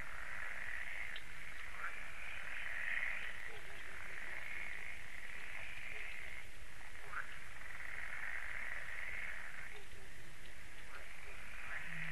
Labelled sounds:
Eurasian Bittern (Botaurus stellaris)
- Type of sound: song